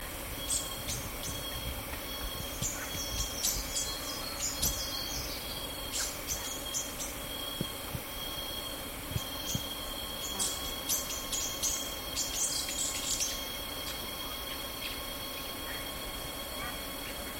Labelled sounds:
Orange-breasted Fig Parrot (Cyclopsitta gulielmitertii)
- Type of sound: song
- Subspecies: gulielmitertii
- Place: Tangguh, West Papua, Indonesia
- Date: 2002-03-25 10:10